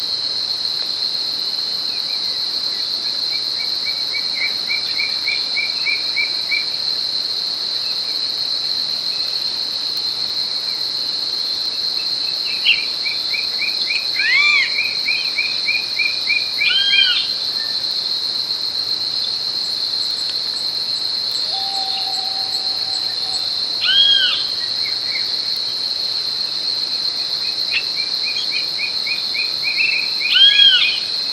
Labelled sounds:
Rusty-breasted Nunlet (Nonnula rubecula)
- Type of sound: song
- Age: adult
- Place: Nerópolis, Goiás-Fundação Paulo de Tarso, Brazil
- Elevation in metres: 850
- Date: 2020-05-20 6:48